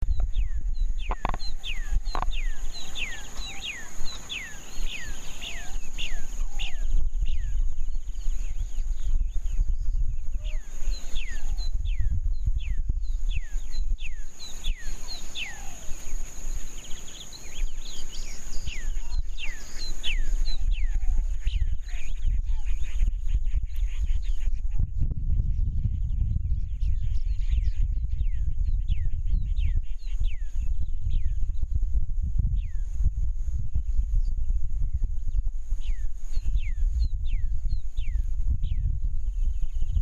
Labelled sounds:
Striated Babbler (Argya earlei)
- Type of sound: song
- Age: adult
- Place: Wakema (near Ka Ka Taik), Myaungmya, Ayeyarwady, Myanmar
- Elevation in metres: 0
- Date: 2023-02-13 17:30